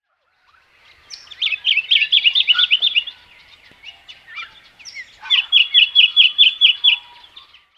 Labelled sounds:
Jacky Winter (Microeca fascinans)
- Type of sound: song
- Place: Capertee National Park, NSW, Australia
- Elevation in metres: 440
- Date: 2015-08-21 09:00